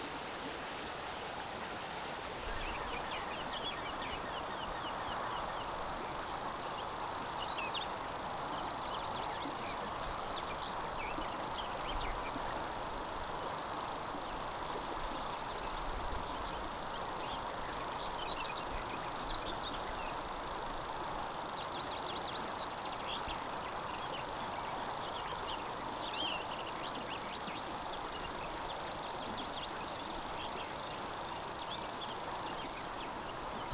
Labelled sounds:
Common Grasshopper Warbler (Locustella naevia)
- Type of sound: song